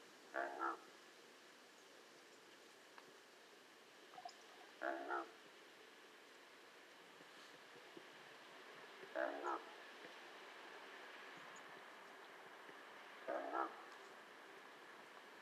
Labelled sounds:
Northern Raven (Corvus corax)
- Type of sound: call